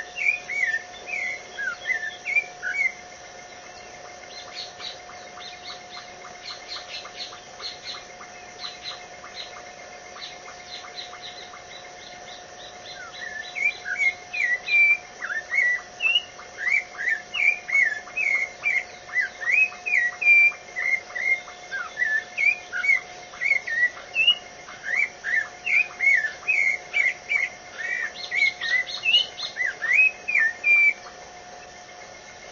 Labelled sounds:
Rufous-bellied Thrush (Turdus rufiventris)
- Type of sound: song